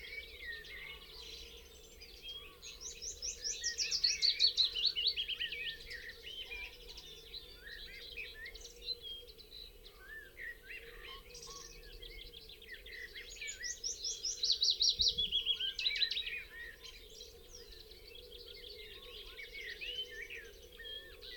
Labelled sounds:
Willow Warbler (Phylloscopus trochilus)
- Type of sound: song
- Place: Ryedale District (near West Lutton), North Yorkshire, England, United Kingdom
- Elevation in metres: 100
- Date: 2011-04-23